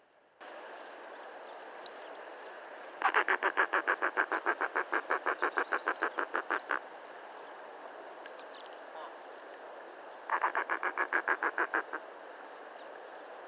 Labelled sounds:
Roseate Spoonbill (Platalea ajaja)
- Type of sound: call
- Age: adult
- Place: Unión Hidalgo, Juchitán de Zaragoza, Oaxaca, Mexico
- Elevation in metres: 10
- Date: 2021-02-18 06:30
- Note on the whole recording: wildtronics mono amplified Tascam Dr 05 bird feeding in a pond and probably upset of my presence